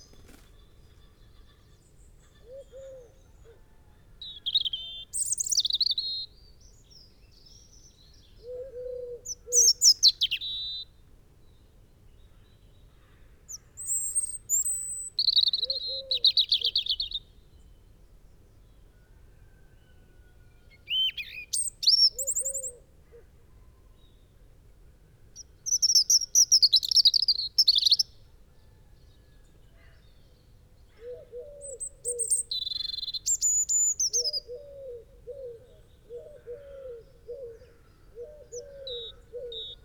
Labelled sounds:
European Robin (Erithacus rubecula)
- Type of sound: song